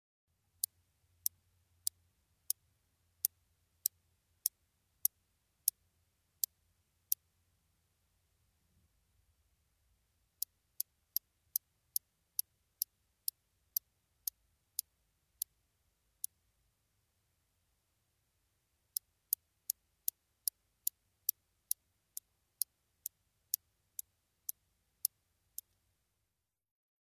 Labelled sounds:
Large Marsh Grasshopper (Stethophyma grossum)
- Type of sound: song
- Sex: male
- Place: Haaksbergen, Haaksbergen, Overijssel, Netherlands
- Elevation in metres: 30
- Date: 1993-07-20 15:00